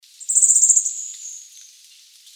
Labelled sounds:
White-throated Oxylabes (Oxylabes madagascariensis)
- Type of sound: call
- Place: Ranomafana National Park, Madagascar
- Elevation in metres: 950
- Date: 2012-11-12